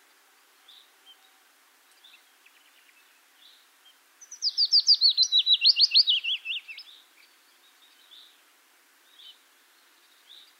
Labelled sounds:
Willow Warbler (Phylloscopus trochilus)
- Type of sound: song